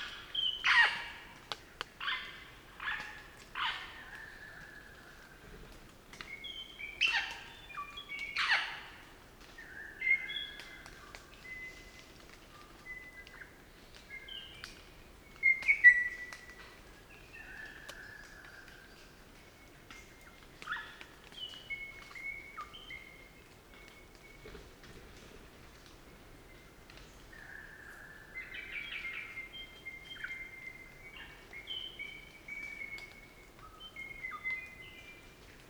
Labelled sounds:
Crimson Rosella (Platycercus elegans)